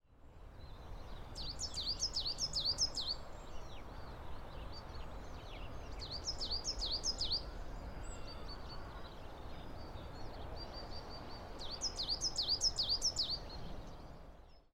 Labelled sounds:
Coal Tit (Periparus ater)
- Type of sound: song
- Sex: male
- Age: adult
- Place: Lübarser Wiesen, Berlin, Germany
- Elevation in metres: 40
- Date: 2023-03-20 10:35